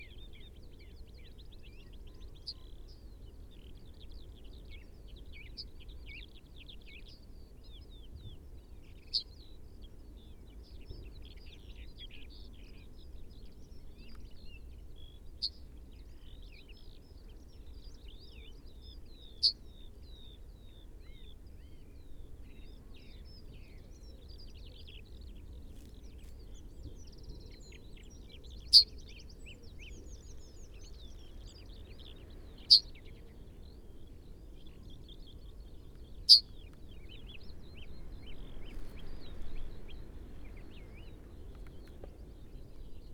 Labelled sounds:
Yellowhammer (Emberiza citrinella)
- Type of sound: call
- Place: Ryedale District (near Helperthorpe), North Yorkshire, England, United Kingdom
- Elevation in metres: 80
- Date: 2016-04-07 05:45